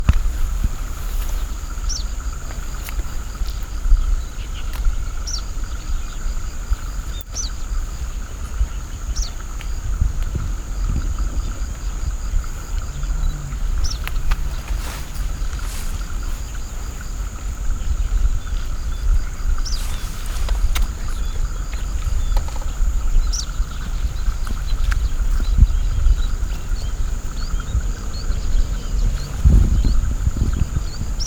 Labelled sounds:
Pallas's Reed Bunting (Emberiza pallasi)
- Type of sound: call
- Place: 田寮洋, New Taipei City, Taiwan
- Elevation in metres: 10
- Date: 2023-10-28 12:43